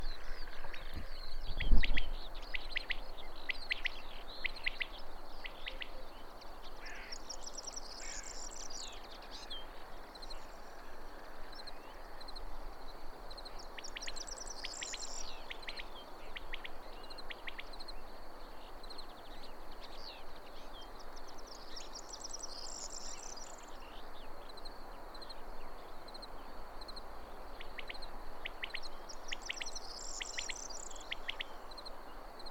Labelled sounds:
Common Quail (Coturnix coturnix)
- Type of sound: song
- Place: Lago di Filetto, Italy
- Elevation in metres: 1400
- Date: 2023-05-27 08:00